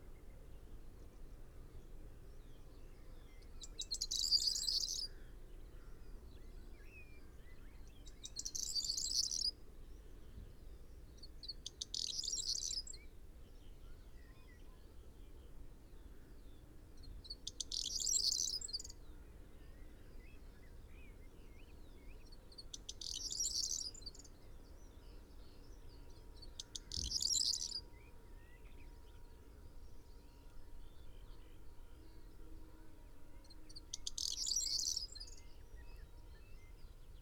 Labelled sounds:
Corn Bunting (Emberiza calandra)
- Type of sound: song